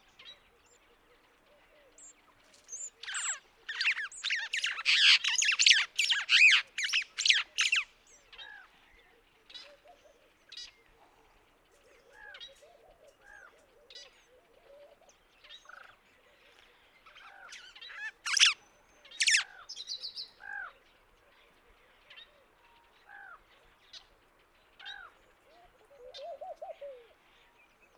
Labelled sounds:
White-browed Sparrow-Weaver (Plocepasser mahali)
- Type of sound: song